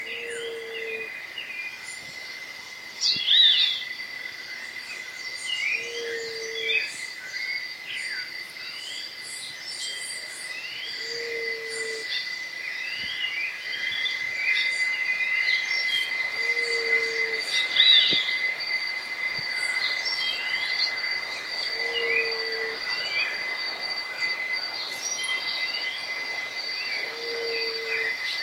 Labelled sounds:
Grey-chested Dove (Leptotila cassinii)
- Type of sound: song
- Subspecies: rufinucha
- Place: Wilson Botanical Garden, Las Cruces, Puntaneras, Costa Rica
- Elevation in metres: 1200
- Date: 2014-03-27 07:30